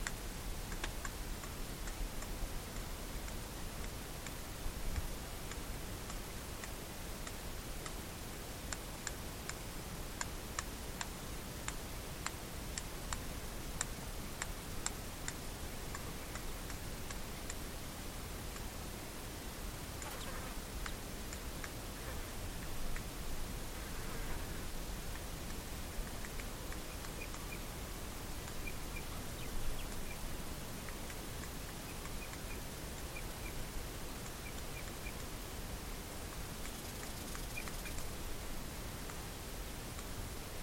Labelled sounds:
Desert Cisticola (Cisticola aridulus)
- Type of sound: flight call
- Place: Inxuba Yethemba Local Municipality (near Visrivier), Stormberg District, Eastern Cape, South Africa
- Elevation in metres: 1000
- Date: 2021-02-02 12:00
- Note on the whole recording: Display call of Desert Cisticola: It started about 30 up and dived down to near ground level, levelled off and swung up to it's starting height, turned and did the same U in the opposite direction. Foot note: I am painfully aware of the volume of my recordings because in the past I have been told to pump up the volume. I have done that in this case as much as I could but it IS a soft sound. I was sitting in my vehicle and it was doing it's thing ten meters away